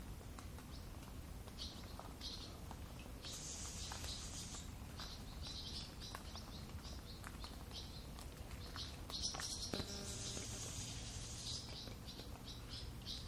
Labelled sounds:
Barn Swallow (Hirundo rustica)
- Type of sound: call, song
- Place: Region Hannover (near Uetze), Niedersachsen, Germany
- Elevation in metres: 50
- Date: 2021-08-19 12:05
- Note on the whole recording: Tascam DR-05X – recording not modified. Habitat: Nesting site under a bridge in rural area